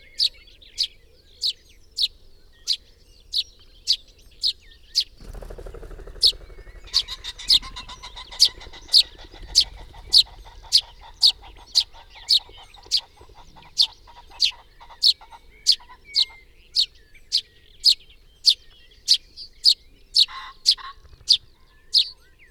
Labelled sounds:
Eurasian Tree Sparrow (Passer montanus)
- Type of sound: song